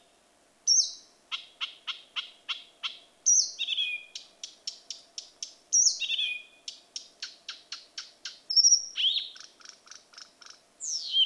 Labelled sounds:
Blyth's Reed Warbler (Acrocephalus dumetorum)